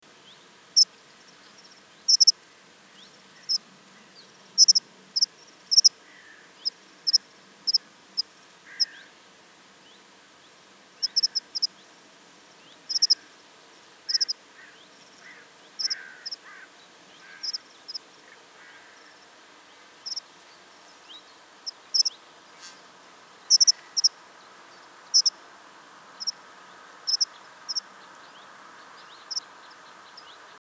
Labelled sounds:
Dunnock (Prunella modularis)
- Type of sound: call
- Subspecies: modularis
- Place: Forêt de Sénart (near Montgeron), Essonne, Île-de-France, France
- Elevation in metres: 90
- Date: 2013-09-05 09:00
- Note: Trilled calls in flight of a migratory bird. There is also another bird calling, but fainter, perhaps from the ground